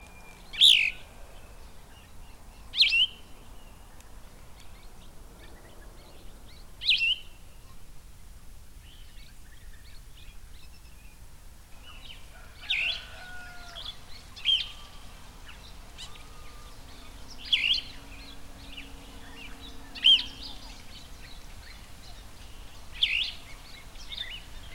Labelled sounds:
Plumbeous Vireo (Vireo plumbeus)
- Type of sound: song
- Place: Durango Highway, Sinaloa 1200 -, Mexico
- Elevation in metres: 2000
- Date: 2002-04-03 17:00